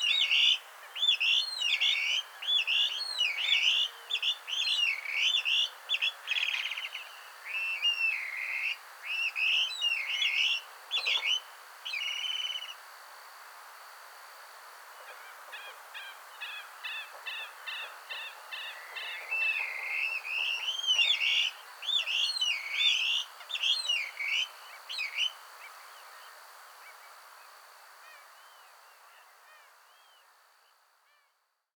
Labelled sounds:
Plumbeous Rail (Pardirallus sanguinolentus)